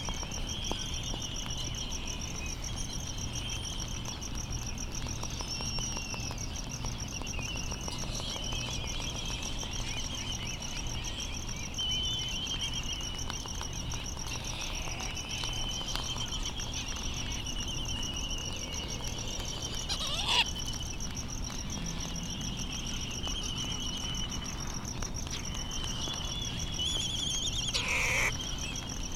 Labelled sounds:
Laysan Albatross (Phoebastria immutabilis)